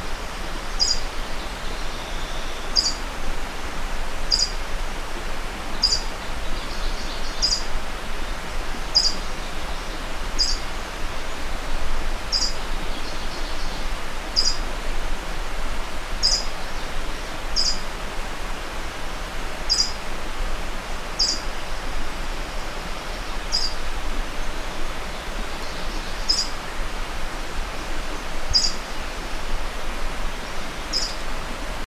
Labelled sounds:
Alström's Warbler (Phylloscopus soror)
- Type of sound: call